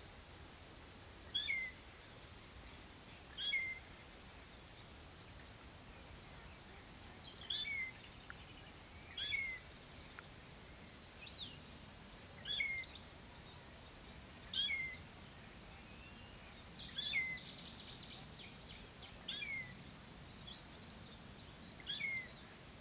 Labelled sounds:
Iberian Grey Shrike (Lanius meridionalis)
- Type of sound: song